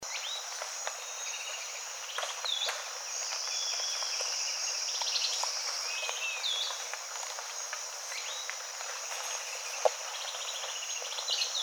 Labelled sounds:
Amazonian Scrub Flycatcher (Sublegatus obscurior)
- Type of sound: song, chatter
- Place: Sacha Lodge, Sucumbios, Ecuador
- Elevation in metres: 250
- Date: 2009-07-07 07:00